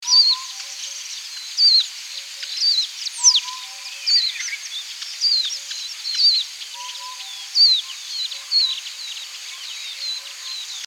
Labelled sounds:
Pale White-eye (Zosterops flavilateralis)
- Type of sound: call
- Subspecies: flavilateralis
- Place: PDs Patch, W of Arusha, Arusha Region, Tanzania
- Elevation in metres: 1400
- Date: 2017-11-07 07:30